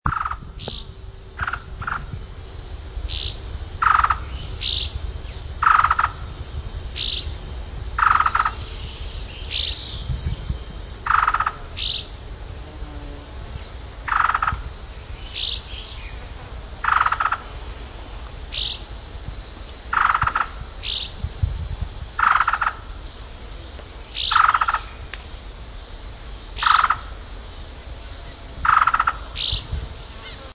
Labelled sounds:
Surucua Trogon (Trogon surrucura)
- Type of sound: alarm call
- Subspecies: aurantius
- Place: Imitagem - Sapucaia - RJ, Brazil
- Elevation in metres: 450
- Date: 2007-01-07 14:00